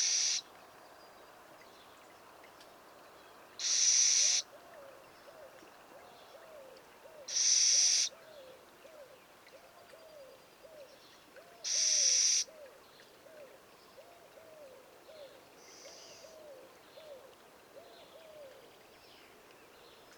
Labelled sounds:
Little Owl (Athene noctua)